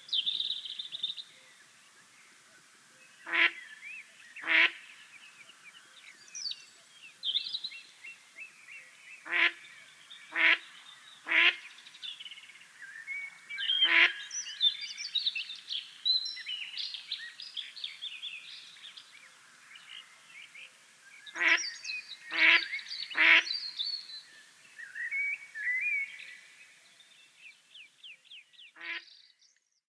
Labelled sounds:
Mallard (Anas platyrhynchos)
- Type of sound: call